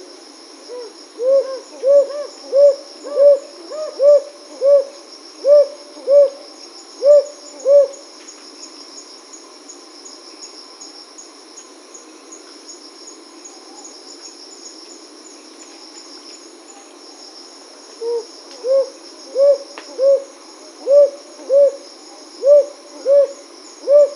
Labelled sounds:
Northern Boobook (Ninox japonica)
- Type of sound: song